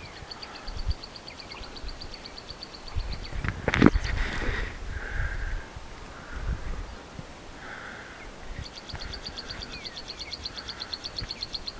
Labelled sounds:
Karoo Prinia (Prinia maculosa)
- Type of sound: call